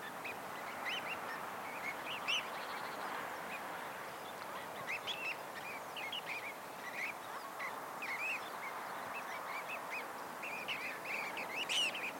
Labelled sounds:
Dunlin (Calidris alpina)
- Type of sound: call
- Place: Kilnsea Wetlands, East Riding of Yorkshire, England, United Kingdom
- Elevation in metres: 0
- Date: 2019-05-18 19:03
- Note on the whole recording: Various calls given by birds in a small flock of Dunlin, mostly quiet conversational calls but some heard that may have served some of the purposes of 'song', also a few flight-type calls. High pass filter applied below 1kHz